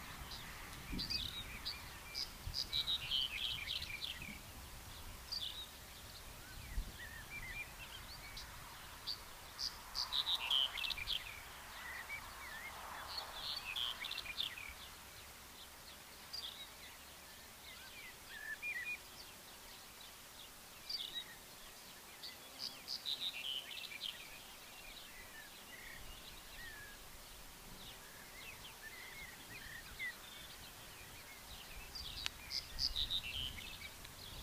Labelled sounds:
Black-headed Bunting (Emberiza melanocephala)
- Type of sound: song
- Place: Mostar, Hercegovačko-neretvanski kanton, Federacija Bosne i Hercegovine, Bosnia Herzegovina
- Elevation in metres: 750
- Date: 2016-06-26 17:00